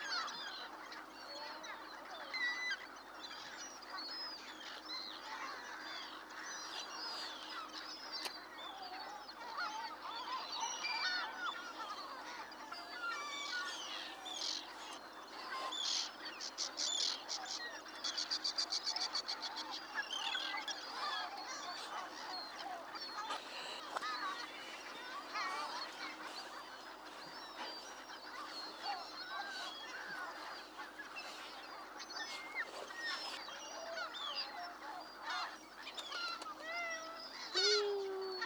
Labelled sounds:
Glaucous Gull (Larus hyperboreus)